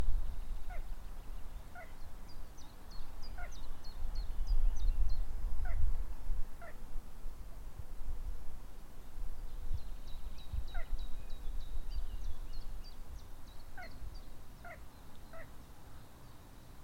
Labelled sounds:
Little Crake (Zapornia parva)
- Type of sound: call
- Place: Gmina Pokrzywnica (near Stawinoga), pułtuski, mazowieckie, Poland
- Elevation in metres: 80
- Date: 2019-04-20 08:00
- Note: River reed bed (Typha latifolia). Sunny. 20C